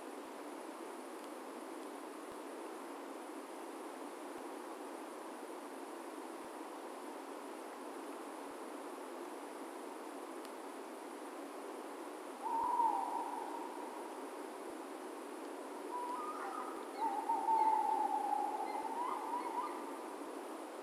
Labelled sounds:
Tawny Owl (Strix aluco)